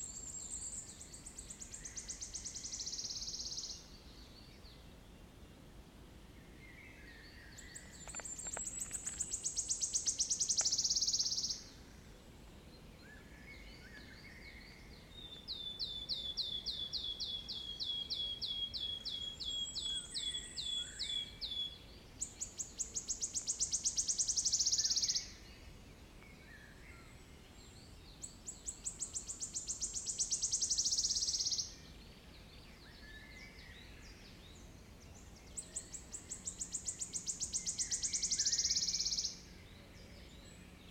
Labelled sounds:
Wood Warbler (Phylloscopus sibilatrix)
- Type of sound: song